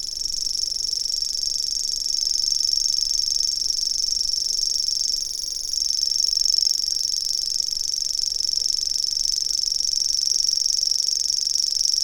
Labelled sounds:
Common Grasshopper Warbler (Locustella naevia)
- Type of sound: song